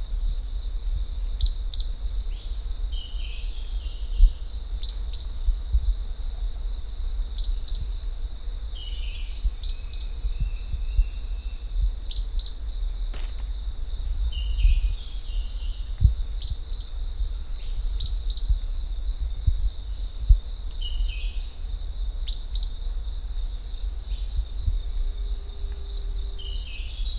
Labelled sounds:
Scaled Antbird (Drymophila squamata)